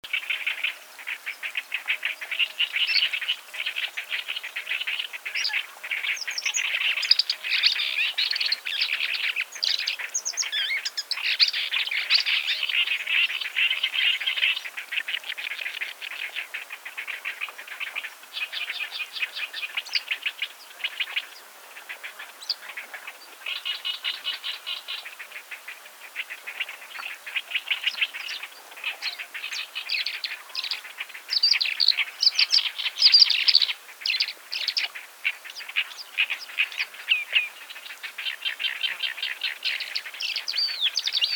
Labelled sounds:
Paddyfield Warbler (Acrocephalus agricola)
- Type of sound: song
- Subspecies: agricola
- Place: Elsen Tasarkhai wetland, Tariat, Arkhangai, Mongolia
- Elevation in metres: 2100
- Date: 2017-06-02 06:37